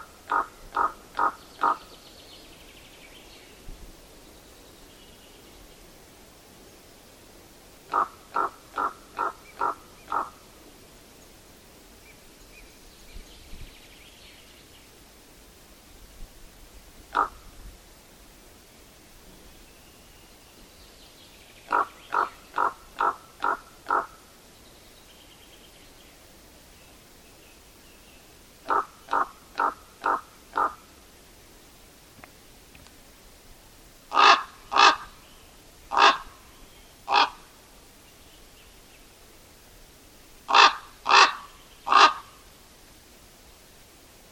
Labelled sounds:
Northern Raven (Corvus corax)
- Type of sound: call